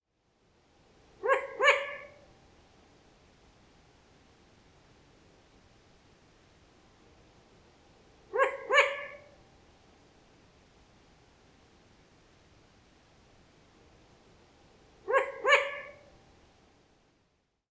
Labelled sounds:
Long-eared Owl (Asio otus)
- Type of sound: call
- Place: Holmnäs, Umeå, Västerbottens län, Sweden
- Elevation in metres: 70
- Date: 2022-03-11 23:00
- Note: Looped track. Same bird as XC709159